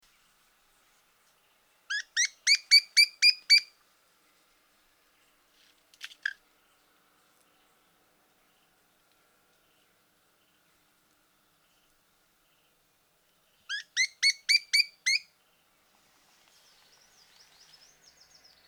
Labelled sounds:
Black-throated Tody-Tyrant (Hemitriccus granadensis)
- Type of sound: song
- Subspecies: pyrrhops
- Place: ACP Abra Patricia-Alto Nieva, San Martín, Peru
- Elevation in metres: 2300
- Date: 2012-10-27 08:00
- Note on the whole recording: calls from a bird perched high in a dense bamboo patch in cloud-forest, in response to playback